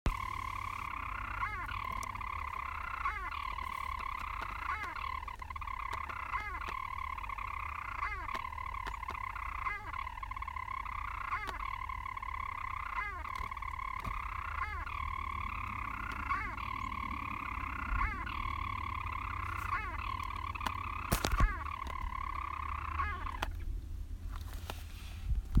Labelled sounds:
European Storm Petrel (Hydrobates pelagicus)
- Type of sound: song
- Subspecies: pelagicus
- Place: Lunga, Treshnish Isles, United Kingdom
- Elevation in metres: 40
- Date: 2018-06-24 15:00